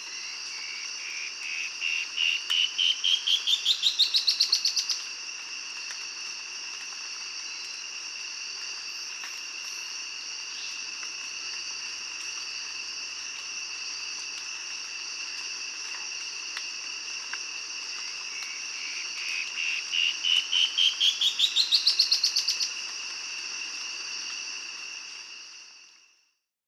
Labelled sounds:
Dusky-throated Antshrike (Thamnomanes ardesiacus)
- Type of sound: song